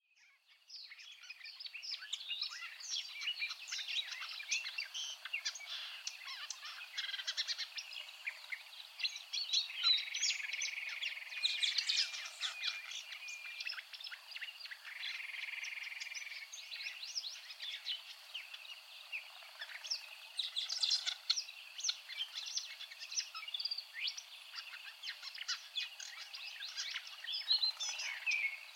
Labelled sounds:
Icterine Warbler (Hippolais icterina)
- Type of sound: song
- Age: adult
- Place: City of Matlosana (near Klerksdorp), Southern DC, North West, South Africa
- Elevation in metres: 1400
- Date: 2022-01-15 07:00
- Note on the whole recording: Bird calling from a tree. Against steep hill with good thorn tree covering